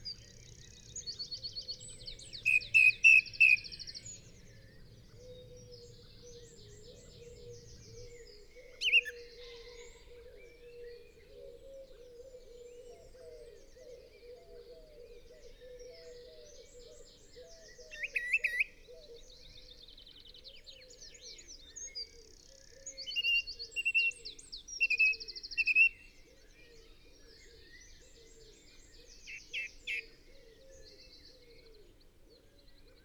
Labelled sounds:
Song Thrush (Turdus philomelos)
- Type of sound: song
- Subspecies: clarkei
- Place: Ryedale District, (near Helperthorpe) North Yorkshire, England, United Kingdom
- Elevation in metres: 80
- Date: 2021-05-10 05:10